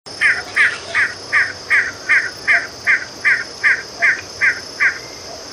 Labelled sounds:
Giant Snipe (Gallinago undulata)
- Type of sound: song
- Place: Piscicultura - Goiânia, Goiânia, Goiás, Brazil
- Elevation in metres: 700
- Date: 2018-04-10 18:43